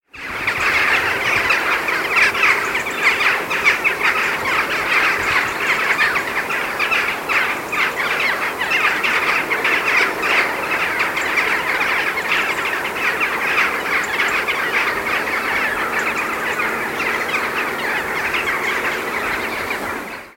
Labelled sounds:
Western Jackdaw (Coloeus monedula)
- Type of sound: flight call
- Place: Arrondissement de Saint-Brieuc (near Guerlédan), Côtes-d'Armor, Brittany, France
- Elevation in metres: 120
- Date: 2021-11-14 08:30